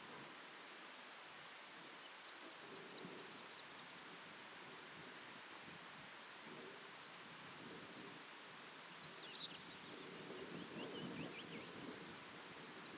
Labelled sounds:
Water Pipit (Anthus spinoletta)
- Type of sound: song